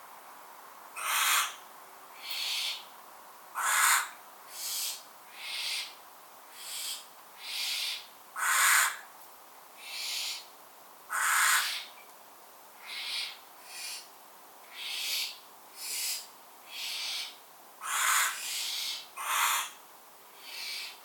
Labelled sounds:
Western Barn Owl (Tyto alba)